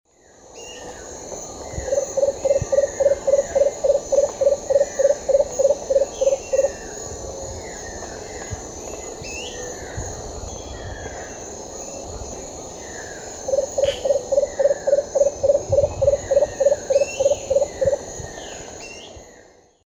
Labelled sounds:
Lemon-throated Barbet (Eubucco richardsoni)
- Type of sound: song
- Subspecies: richardsoni
- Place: Pastaza: Kapawi area, left bank Río Pastaza, Ecuador
- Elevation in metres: 250
- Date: 2001-01-13